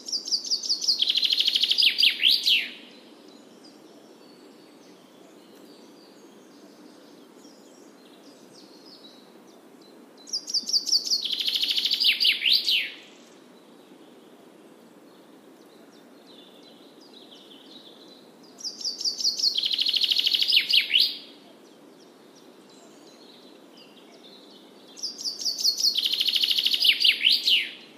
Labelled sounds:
Common Chaffinch (Fringilla coelebs)
- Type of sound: song